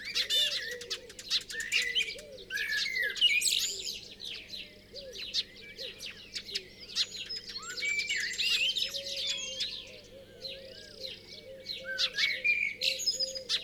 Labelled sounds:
Common Blackbird (Turdus merula)
- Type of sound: song